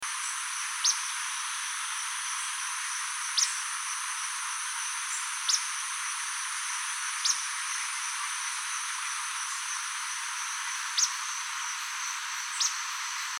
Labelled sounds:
Acadian Flycatcher (Empidonax virescens)
- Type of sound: call
- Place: El canon del Rio Claro, Antioquia, Colombia
- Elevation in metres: 600
- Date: 2008-02-04 15:45
- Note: ID mainly on sonogram!